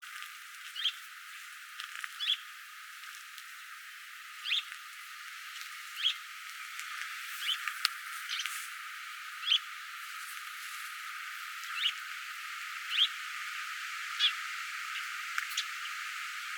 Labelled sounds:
Eurasian Tree Sparrow (Passer montanus)
- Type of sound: call
- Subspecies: dilutus
- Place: Zhabagly, South Kazakhstan province, Kazakhstan
- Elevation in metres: 1700
- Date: 2014-05-13 17:00